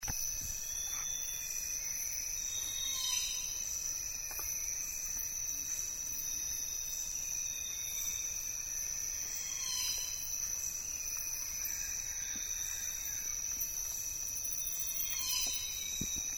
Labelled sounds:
Spangled Drongo (Dicrurus bracteatus)
- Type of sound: call
- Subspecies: atrocaeruleus
- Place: Foli, Halmahera, Indonesia
- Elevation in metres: 150
- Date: 2011-08-21 05:40